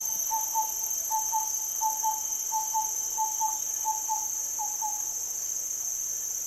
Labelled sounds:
Golden-whiskered Barbet (Psilopogon chrysopogon)
- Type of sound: call
- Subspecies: chrysopsis
- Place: Paya Maga, Sarawak, Borneo, Malaysia
- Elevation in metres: 1200
- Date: 2014-11-01 10:00